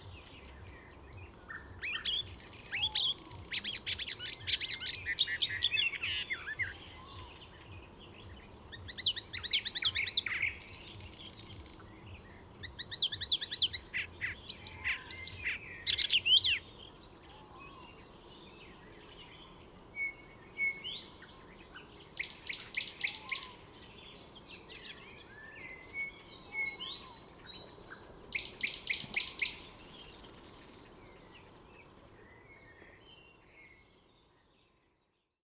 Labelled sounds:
Icterine Warbler (Hippolais icterina)
- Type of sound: song